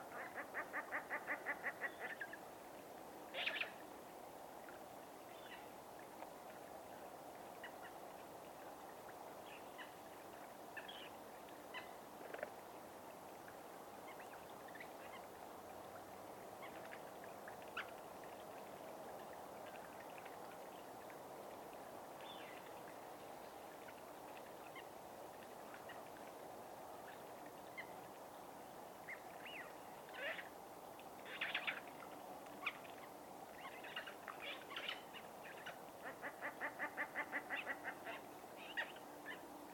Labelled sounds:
Black-tailed Godwit (Limosa limosa)
- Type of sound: call